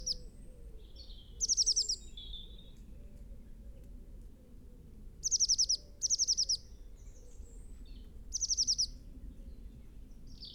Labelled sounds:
Eurasian Blue Tit (Cyanistes caeruleus)
- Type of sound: call
- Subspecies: obscurus
- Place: Ryedale District (near Helperthorpe), North Yorkshire, England, United Kingdom
- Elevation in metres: 80
- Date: 2018-04-04 07:24